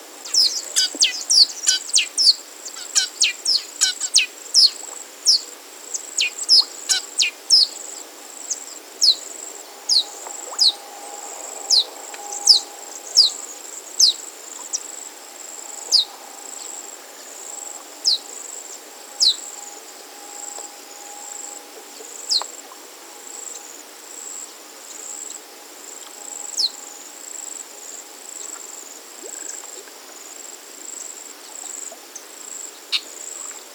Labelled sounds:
Kilombero Weaver (Ploceus burnieri)
- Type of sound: call
- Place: Kilombero river (sailing on the river), near Ifakara bridge, Ulanga, Morogoro Region, Tanzania
- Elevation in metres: 245
- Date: 2019-06-30 09:35